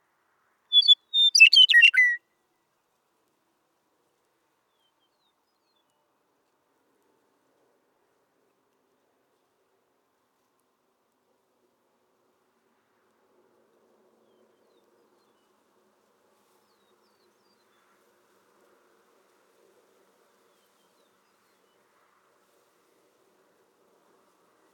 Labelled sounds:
Western Meadowlark (Sturnella neglecta)
- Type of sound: song